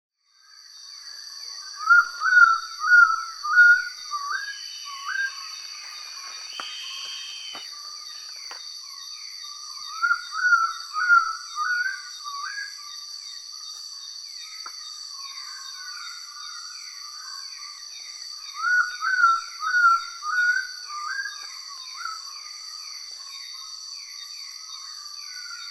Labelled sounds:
Oriental Bay Owl (Phodilus badius)
- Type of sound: song
- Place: Lower Kinabatangan River, Sabah, Borneo, Malaysia
- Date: 2017-02-13 19:30